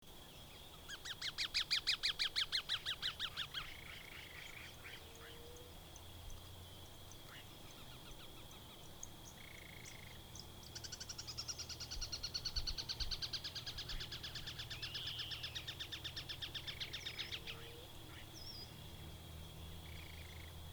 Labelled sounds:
Rufous-fronted Thornbird (Phacellodomus rufifrons)
- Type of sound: song
- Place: Eunápolis, Bahia, Brazil
- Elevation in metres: 200
- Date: 2013-08-15 06:30